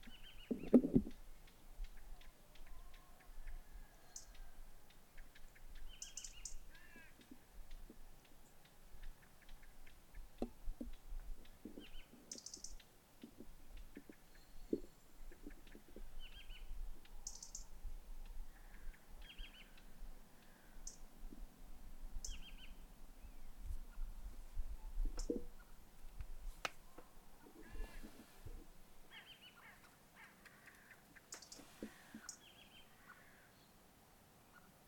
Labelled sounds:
Eurasian Golden Oriole (Oriolus oriolus)
- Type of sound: begging call, call
- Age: juvenile
- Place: Savignac-de-Miremont, Dordogne, Nouvelle-Aquitaine, France
- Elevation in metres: 130
- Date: 2021-07-29 08:00